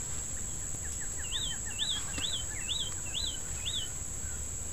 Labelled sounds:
Masked Gnatcatcher (Polioptila dumicola)
- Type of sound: song
- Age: adult
- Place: Aruanã - GO (near Aruanã), Aruanã, Goiás, Brazil
- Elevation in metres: 260
- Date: 2024-03-22 9:39
- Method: in the hand